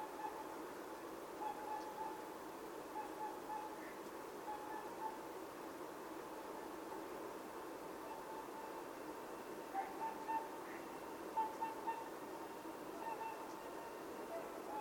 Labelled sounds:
Whooper Swan (Cygnus cygnus)